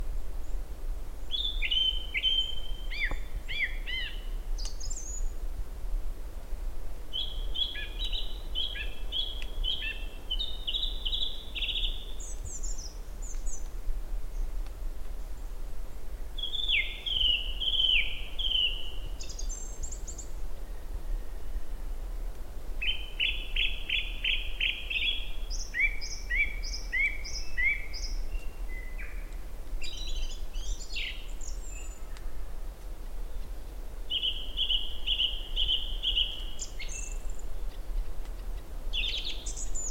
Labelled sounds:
Song Thrush (Turdus philomelos)
- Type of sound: song
- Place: Pakihi, Okarito, New Zealand
- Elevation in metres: 80
- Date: 2018-01-28 07:30